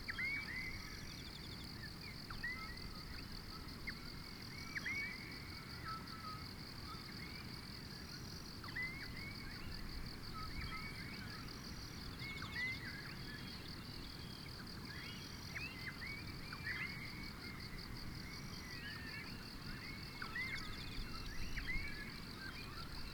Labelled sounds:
Pied Currawong (Strepera graculina)
- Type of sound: call